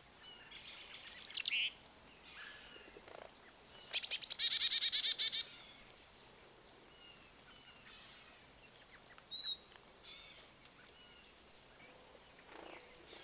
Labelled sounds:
Carolina Chickadee (Poecile carolinensis)